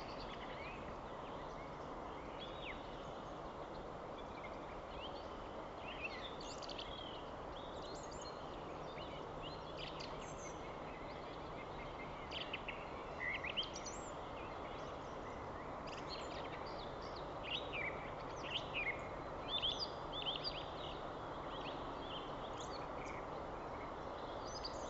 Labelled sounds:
Song Thrush (Turdus philomelos)
- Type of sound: song